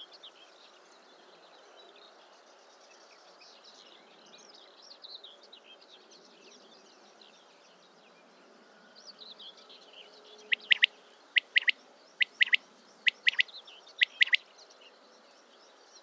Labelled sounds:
Common Quail (Coturnix coturnix)
- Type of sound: song